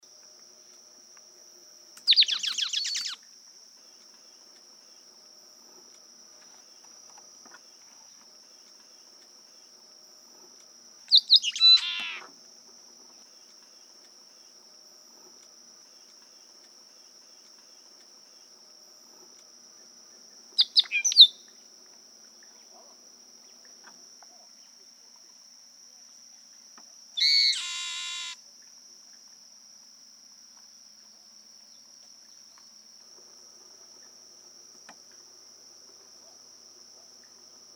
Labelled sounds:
Yellow-winged Blackbird (Agelasticus thilius)
- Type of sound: song
- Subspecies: petersii
- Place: Baía de Guaratuba, SC, Brazil
- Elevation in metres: 10
- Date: 2002-07-01 09:13
- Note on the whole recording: Reed bed , c.10 km inland from mouth of bay. Male